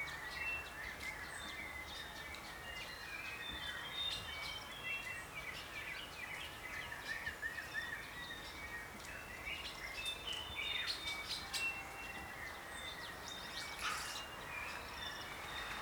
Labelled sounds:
Brown-throated Wattle-eye (Platysteira cyanea)
- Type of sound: song